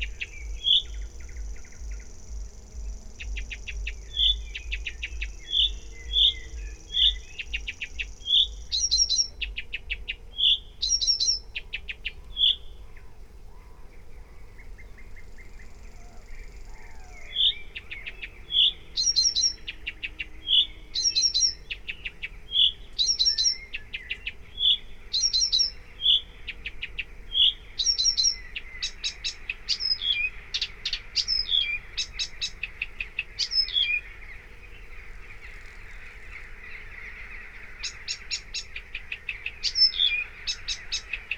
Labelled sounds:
Blyth's Reed Warbler (Acrocephalus dumetorum)
- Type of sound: song